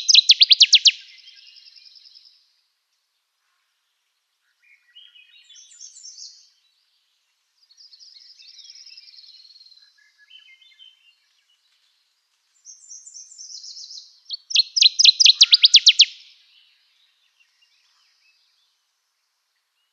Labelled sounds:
Northern Waterthrush (Parkesia noveboracensis)
- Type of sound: song